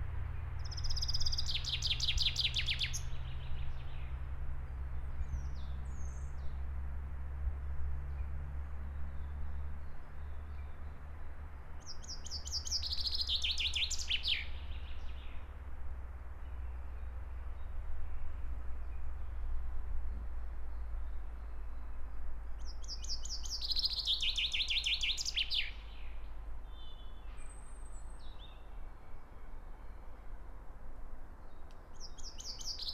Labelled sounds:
Common Chaffinch (Fringilla coelebs)
- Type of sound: song